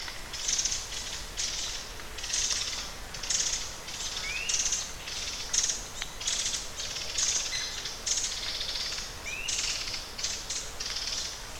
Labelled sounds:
White-breasted Wood Wren (Henicorhina leucosticta)
- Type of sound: call
- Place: La Jungla, Los Tuxtlas, Vera Cruz, Mexico
- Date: 2003-04-05 18:00
- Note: ID certainty 100%. (Archiv. tape 161 side A track 14 seq. C)